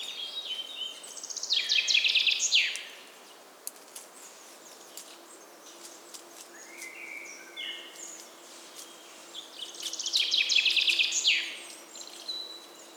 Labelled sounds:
Common Chaffinch (Fringilla coelebs)
- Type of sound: song